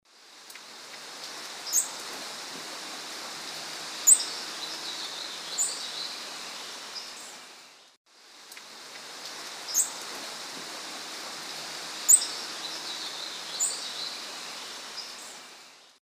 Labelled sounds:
White-throated Daggerbill (Schistes albogularis)
- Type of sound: flight call
- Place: El Oro: Reserva Buenaventura 9 km WNW Piñas, Ecuador
- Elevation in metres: 950